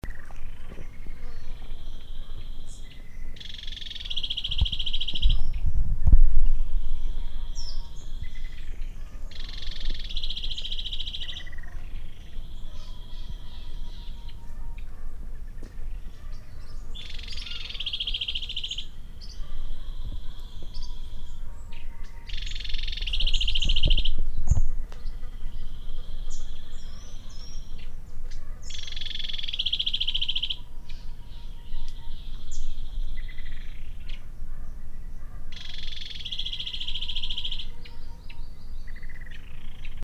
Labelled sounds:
Trilling Gnatwren (Ramphocaenus melanurus)
- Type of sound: song
- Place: Finca Ramírez, vereda Ayacucho, San Cayetano, Norte de Santander, Colombia
- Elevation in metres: 550
- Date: 2009-12-19 08:00
- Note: BSA 746